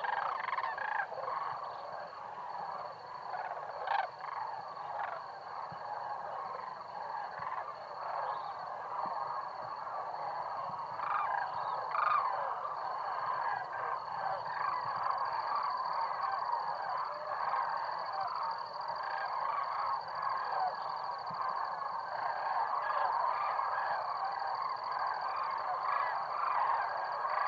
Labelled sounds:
Sandhill Crane (Antigone canadensis)